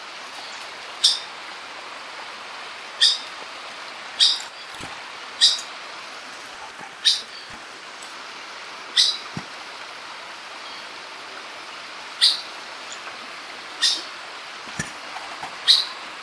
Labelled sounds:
Streaked Flycatcher (Myiodynastes maculatus)
- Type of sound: song
- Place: Setor Samambaia, mata seca, perto da UFG-Agronomia, Goiânia-Goiás, Brazil
- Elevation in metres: 750
- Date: 2019-09-24 8:00